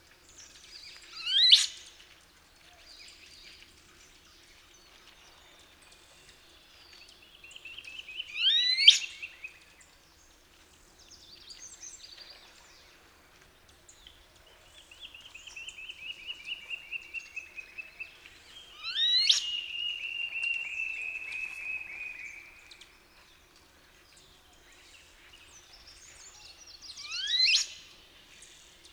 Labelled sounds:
Strong-billed Woodcreeper (Xiphocolaptes promeropirhynchus)